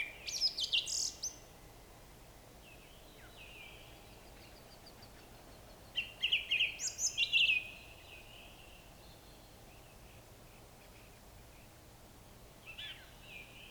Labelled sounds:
Song Thrush (Turdus philomelos)
- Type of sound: song